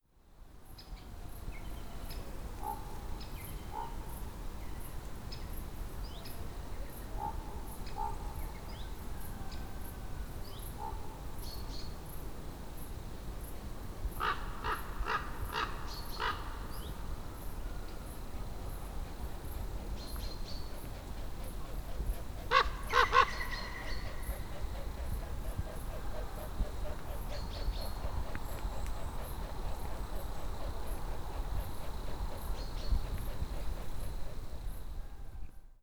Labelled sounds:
Northern Raven (Corvus corax)
- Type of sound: flight call
- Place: Naturpark Stromberg-Heuchelberg, Baden-Württemberg, Germany
- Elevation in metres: 300
- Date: 2016-09-25
- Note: Sunset, mixed forest